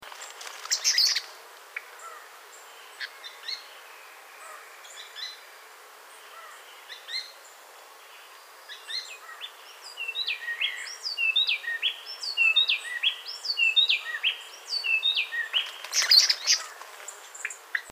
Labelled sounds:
White-winged Black Tyrant (Knipolegus aterrimus)
- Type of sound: call?
- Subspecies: anthracinus
- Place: Abra Maruncunca, Puno, Peru
- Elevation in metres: 2050
- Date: 2009-11-09 15:00